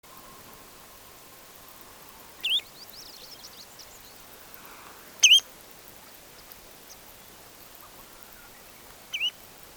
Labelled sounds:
Spotted Redshank (Tringa erythropus)
- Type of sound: call
- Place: Khasanskiy rayon, Primorskiy kray, Russian Federation
- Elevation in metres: 130
- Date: 2015-05-08 20:30